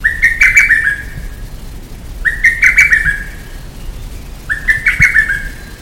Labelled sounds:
Lesser Cuckoo (Cuculus poliocephalus)
- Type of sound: song
- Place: Hong Kong, China
- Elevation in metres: 200
- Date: 2021-06-27 10:30